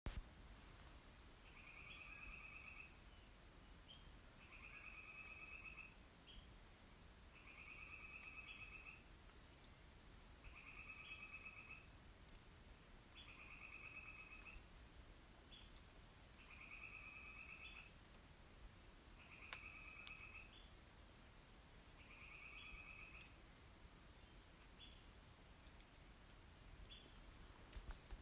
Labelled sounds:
White-crowned Tapaculo (Scytalopus atratus)
- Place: Los Encuentros, Yantzaza, Provincia de Zamora Chinchipe, Ecuador
- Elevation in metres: 1550
- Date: 2021-02-16 08:00